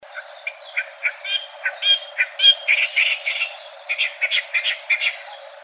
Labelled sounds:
Clamorous Reed Warbler (Acrocephalus stentoreus)
- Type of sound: call, song
- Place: Divar island(Divadi), North Goa, Goa, India
- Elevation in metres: 0
- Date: 2014-07-13 10:00